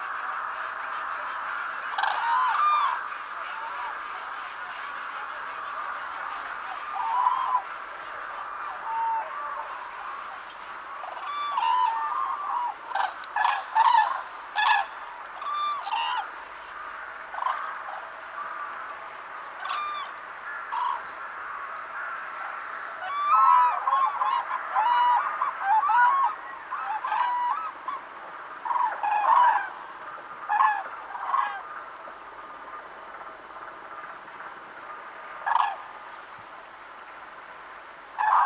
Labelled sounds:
Black-necked Crane (Grus nigricollis)
- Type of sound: flight call